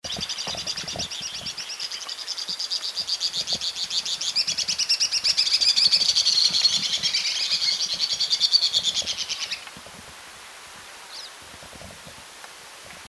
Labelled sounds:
White-throated Swift (Aeronautes saxatalis)
- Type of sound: call
- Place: Elko County, Nevada, United States
- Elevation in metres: 2200
- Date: 2018-07-09 08:00
- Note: About 80ft away flying around cliff nest sites, multiple individuals